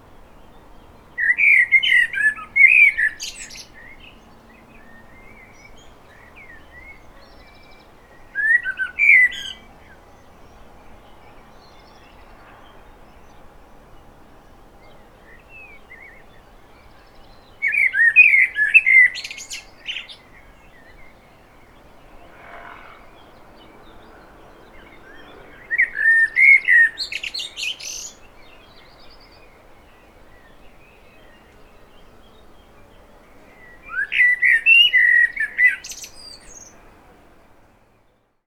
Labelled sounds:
Common Blackbird (Turdus merula)
- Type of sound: song